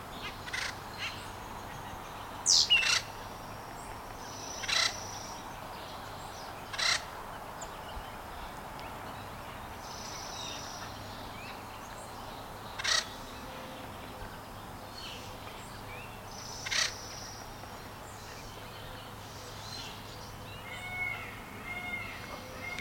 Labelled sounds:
Acorn Woodpecker (Melanerpes formicivorus)
- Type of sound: call
- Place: Lake Solano County Park, Solano County, California, United States
- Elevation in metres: 40
- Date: 2017-03-19 10:30